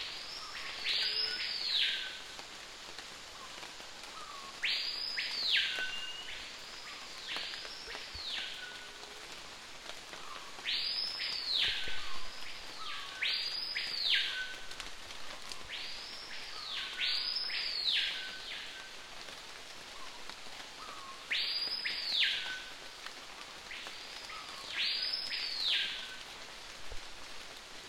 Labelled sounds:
Screaming Piha (Lipaugus vociferans)
- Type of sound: song